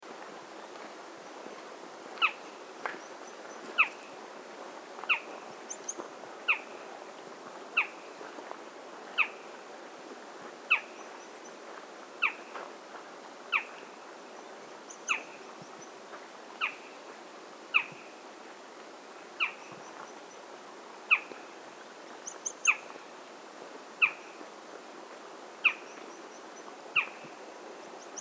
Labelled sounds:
Junin Tapaculo (Scytalopus gettyae)
- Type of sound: song
- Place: Concepcion, Junín, Peru
- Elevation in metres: 2900
- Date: 2013-10-05 15:24
- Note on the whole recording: Fide Gunnar Engblom. Highpass 250Hz, volume up